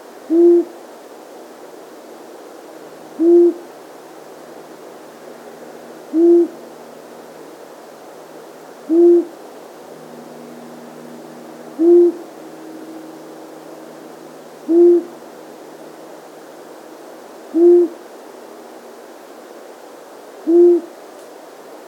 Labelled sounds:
Long-eared Owl (Asio otus)
- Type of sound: song